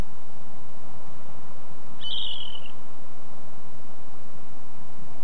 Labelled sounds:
Water Rail (Rallus aquaticus)
- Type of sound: nocturnal flight call
- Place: Ballyvoge, Cork, County Cork, Ireland
- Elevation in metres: 50
- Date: 2021-10-10 03:00